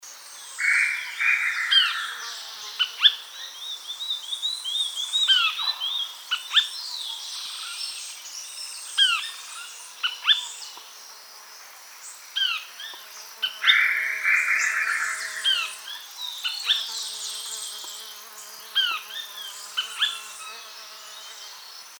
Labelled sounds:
Tataupa Tinamou (Crypturellus tataupa)
- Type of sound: song
- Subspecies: peruvianus
- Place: Villa Rica area, Pasco, Peru
- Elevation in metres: 1510
- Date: 2008-05-05 10:12
- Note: In a shade coffee plantantion. They were amazingly common here (by voice)